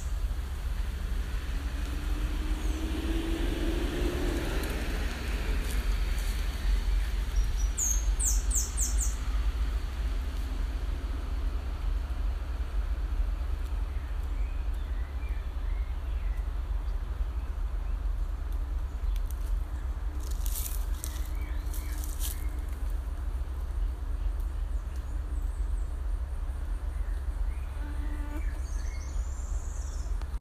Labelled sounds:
Saffron-billed Sparrow (Arremon flavirostris)
- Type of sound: song